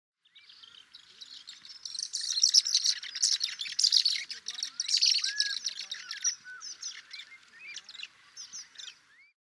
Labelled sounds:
Pied Kingfisher (Ceryle rudis)